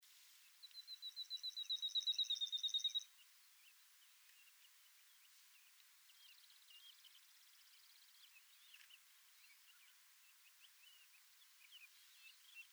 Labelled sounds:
Brewer's Sparrow (Spizella breweri)
- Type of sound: song
- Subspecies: taverneri
- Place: Jasper National Park, Division No. 15, Alberta, Canada
- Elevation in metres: 2100
- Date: 2014-06-11 09:02
- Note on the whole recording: cont. RPB, with very soft song from close range, the last few songs especially quiet; singing from 2m stunted conifer above main treeline; Individual No 1, 4th recording